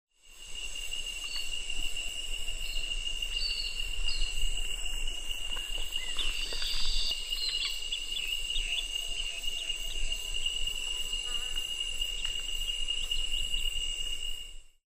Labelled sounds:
Blue-moustached Bee-eater (Merops mentalis)
- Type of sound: call
- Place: Ankasa NR, Ghana
- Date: 2022-03-25 11:00